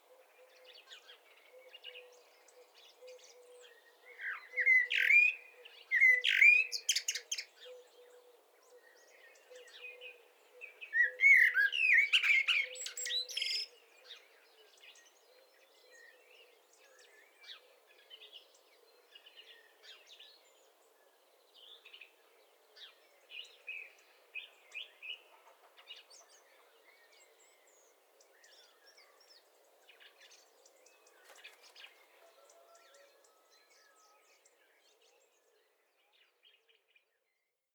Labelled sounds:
Common Blackbird (Turdus merula)